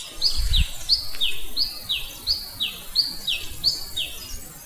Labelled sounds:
Little Spiderhunter (Arachnothera longirostra)
- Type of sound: call
- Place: Kakkadampoyil, Malappuram, Kerala, India
- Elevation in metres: 650
- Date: 2015-12-13 11:38